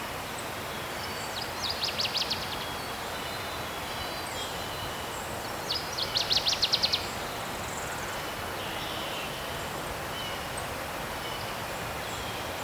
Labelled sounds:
Northern Waterthrush (Parkesia noveboracensis)
- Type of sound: song
- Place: Hawk Rise Sanctuary (near Linden), Union County, New Jersey, United States
- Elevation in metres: 0
- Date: 2020-04-30 07:00